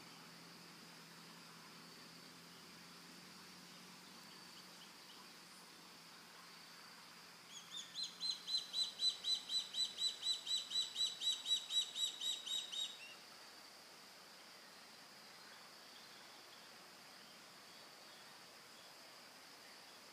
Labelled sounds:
Common Black Hawk (Buteogallus anthracinus)
- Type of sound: call
- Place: Monterrey, Monterrey, Nuevo León, Mexico
- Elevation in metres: 650
- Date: 2017-08-13 07:30